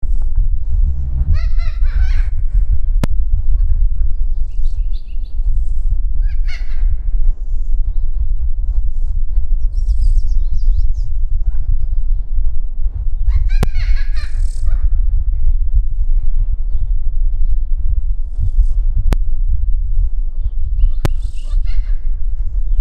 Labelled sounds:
Thick-billed Parrot (Rhynchopsitta pachyrhyncha)
- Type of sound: call
- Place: Refugio de Flora y Fauna 'la Cotorra Serrana', Chihuahua, Mexico
- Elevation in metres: 3000
- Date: 2010-06-19 9:00